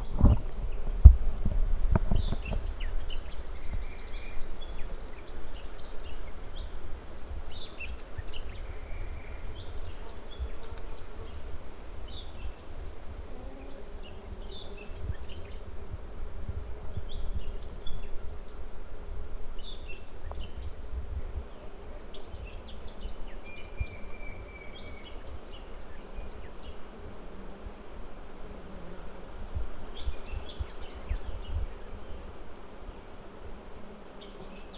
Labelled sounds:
Green-chinned Euphonia (Euphonia chalybea)
- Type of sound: song